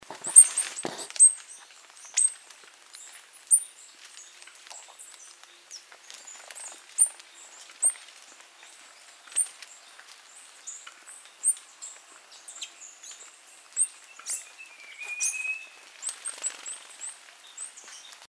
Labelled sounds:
Blue-and-black Tanager (Tangara vassorii)
- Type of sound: call
- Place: ECOAN Lodge, Abra Patricia, San Martin, Peru
- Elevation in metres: 2200
- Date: 2013-06-30 07:30